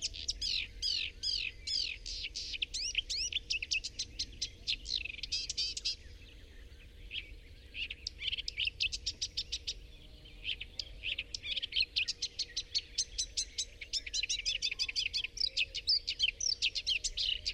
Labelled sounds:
Marsh Warbler (Acrocephalus palustris)
- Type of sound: song